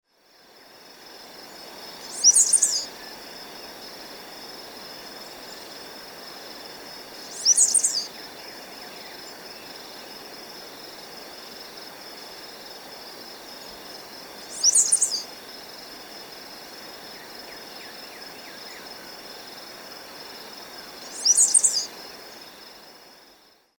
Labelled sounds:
Dull-colored Grassquit (Asemospiza obscura)
- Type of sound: song
- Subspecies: pauper
- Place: Zamora-Chinchipe: 2 km N of Palanda, Ecuador
- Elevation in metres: 1200